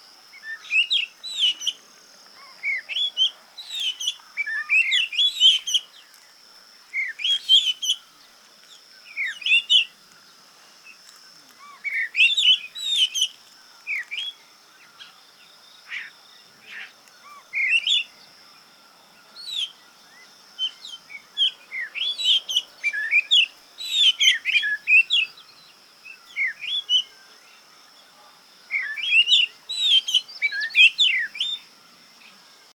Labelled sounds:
Rufous-necked Laughingthrush (Pterorhinus ruficollis)